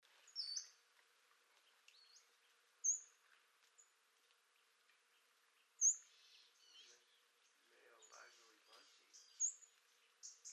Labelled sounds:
Pacific-slope Flycatcher (Empidonax difficilis)
- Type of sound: call
- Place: Alamos, Sonora, Mexico
- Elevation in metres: 400
- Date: 2014-12-21 09:03
- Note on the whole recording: Uvalama; two male position notes, also female position-notes ; wintering bird; presumed nominate